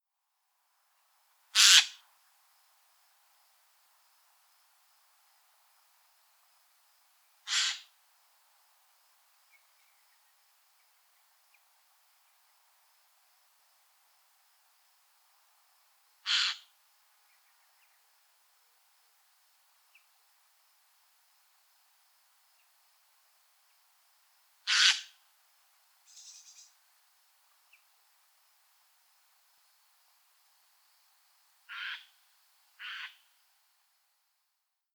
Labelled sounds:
Eurasian Jay (Garrulus glandarius)
- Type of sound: call
- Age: juvenile
- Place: Lurcy-Lévis, Allier, Auvergne-Rhône-Alpes, France
- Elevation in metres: 260
- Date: 2017-07-30 20:35